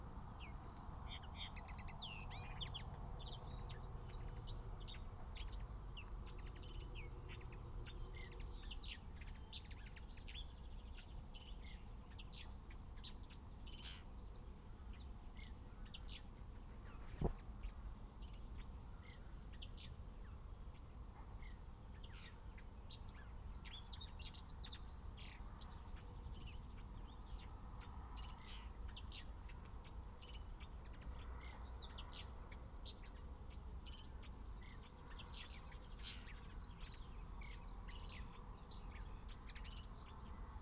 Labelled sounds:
Dunnock (Prunella modularis)
- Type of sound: song
- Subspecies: occidentalis
- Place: Ryedale District, (near Helperthorpe), North Yorkshire, England, United Kingdom
- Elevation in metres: 90
- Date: 2021-05-21 07:27